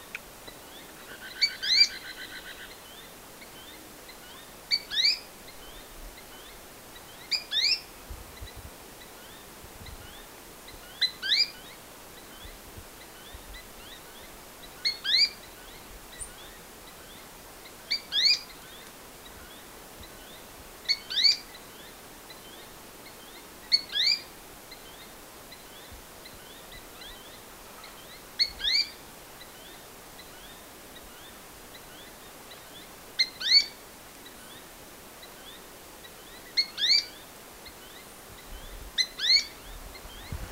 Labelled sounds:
Rufous Spinetail (Synallaxis unirufa)
- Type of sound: song